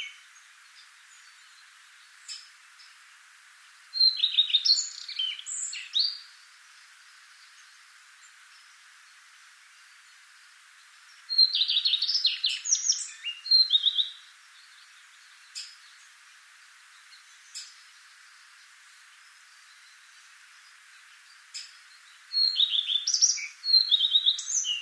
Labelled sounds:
Common Redstart (Phoenicurus phoenicurus)
- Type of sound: Song